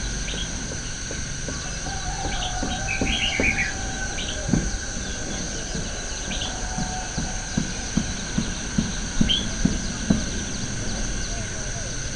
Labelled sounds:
Red-whiskered Bulbul (Pycnonotus jocosus)
- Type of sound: call